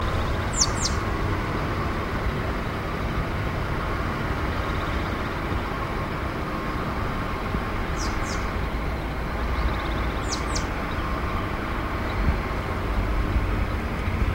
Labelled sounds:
Island Thrush (Turdus poliocephalus)
- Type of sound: call
- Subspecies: versteegi
- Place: Tembagapura, Freeport, Papua, Indonesia
- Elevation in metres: 2500
- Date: 1997-02-02 11:34